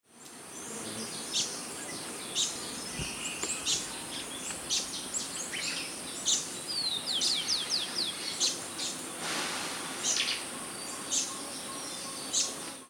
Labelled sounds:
Northern Double-collared Sunbird (Cinnyris reichenowi)
- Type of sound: call
- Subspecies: reichenowi
- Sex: male
- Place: Gwassi Hills, Kenya
- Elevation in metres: 2200
- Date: 2015-10-29 13:00